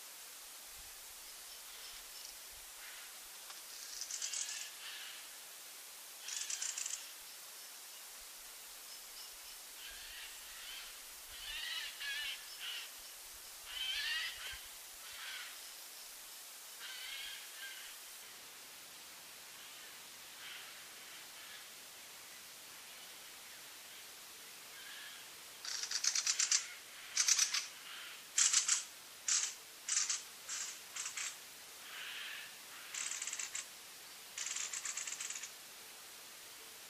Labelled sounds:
Mistle Thrush (Turdus viscivorus)